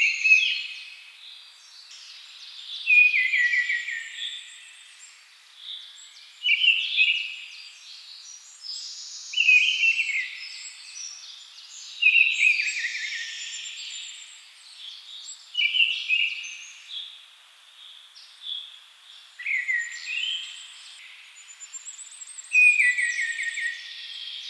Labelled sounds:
Mistle Thrush (Turdus viscivorus)
- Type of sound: song